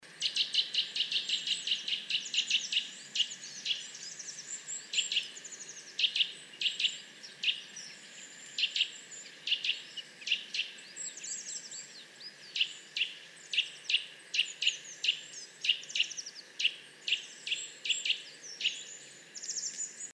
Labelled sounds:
Eurasian Nuthatch (Sitta europaea)
- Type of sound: call
- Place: Meadow Nannhofen, Oberbayern, Bayern, Germany
- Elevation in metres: 550
- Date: 2017-08-26 09:00